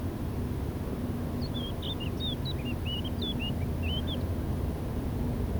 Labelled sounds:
Eurasian Blackcap (Sylvia atricapilla)
- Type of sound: nocturnal flight call
- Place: Marki, Wołomin County, Masovian Voivodeship, Poland
- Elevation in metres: 80
- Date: 2020-04-24 00:30